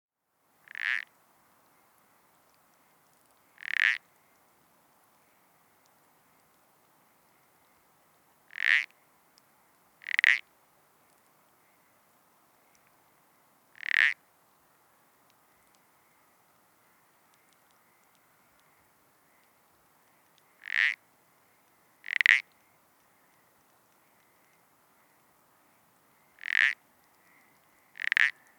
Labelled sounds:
Parsley Frog (Pelodytes punctatus)
- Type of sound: advertisement call
- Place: Les Cabannes, Tarn, Occitanie, France
- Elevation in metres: 170
- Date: 2024-03-21 22:15
- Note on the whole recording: High-pass filtered. mixpre3 + mkh8070